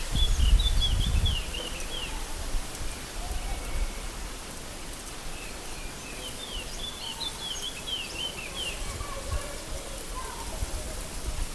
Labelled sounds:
Flame-breasted Sunbird (Cinnyris solaris)
- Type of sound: song